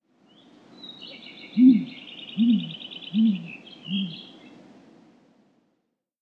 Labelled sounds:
Great Grey Owl (Strix nebulosa)
- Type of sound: song
- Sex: male
- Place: Vindeln, Vindeln Municipality, Västerbottens län, Sweden
- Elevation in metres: 170
- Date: 2021-05-25 20:00
- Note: Unattended multiday bioacoustic monitoring with concealed microphones. Locality pinned at commune center to protect actual site